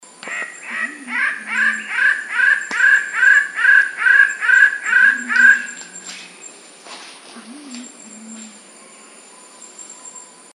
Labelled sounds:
King Bird-of-paradise (Cicinnurus regius)
- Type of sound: call
- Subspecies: regius
- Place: Elevala River, Western Province, Papua New Guinea
- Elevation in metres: 30
- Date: 2007-06-14 16:24